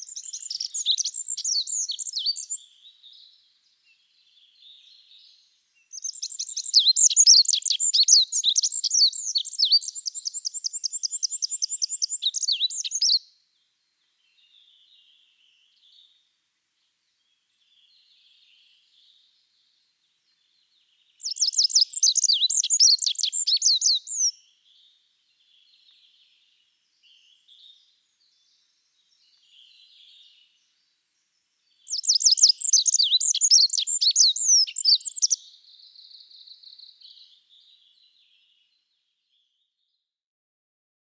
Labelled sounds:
Olive-backed Pipit (Anthus hodgsoni)
- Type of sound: song